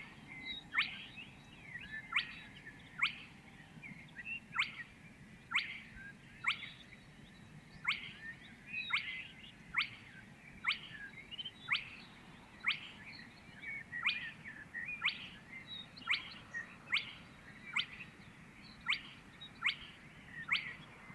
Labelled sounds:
Spotted Crake (Porzana porzana)
- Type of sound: song